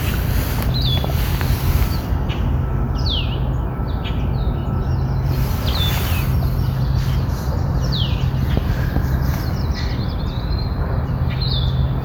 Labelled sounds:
Blue-headed Vireo (Vireo solitarius)
- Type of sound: song
- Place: Bethlehem, Northampton County, Pennsylvania, United States
- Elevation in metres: 90
- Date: 2021-05-12 10:00